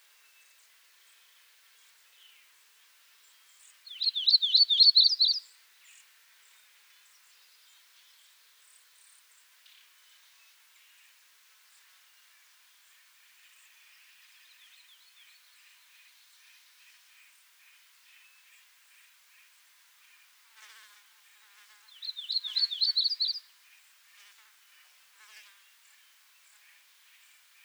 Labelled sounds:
Audubon's Warbler (Setophaga auduboni)
- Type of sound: song